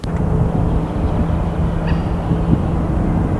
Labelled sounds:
Cooper's Hawk (Accipiter cooperii)
- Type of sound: call
- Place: Michigan, Belle Isle, United States
- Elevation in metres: 175
- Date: 2007-03-12
- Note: Adult near nest location